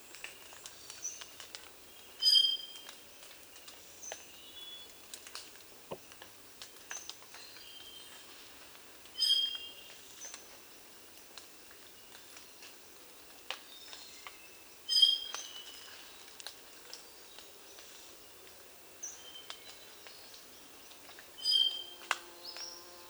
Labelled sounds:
Brown-backed Solitaire (Myadestes occidentalis)
- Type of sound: call